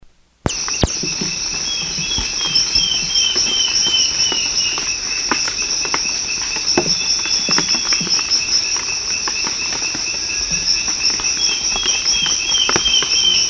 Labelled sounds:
Black-faced Antbird (Myrmoborus myotherinus)
- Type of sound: song
- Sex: male
- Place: Reserva Extrativista Alto Juruá. Lago Ceará, Brazil
- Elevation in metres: 240
- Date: 1999-09-21 07:22